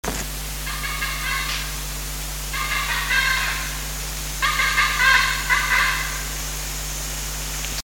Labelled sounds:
Red-throated Caracara (Ibycter americanus)
- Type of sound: song
- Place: Madre Selva II, rio Orosa, Loreto, Peru
- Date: 1996-08-13